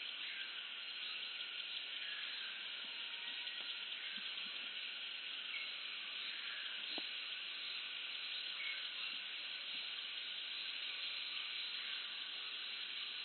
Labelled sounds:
Common Potoo (Nyctibius griseus)
- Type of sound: song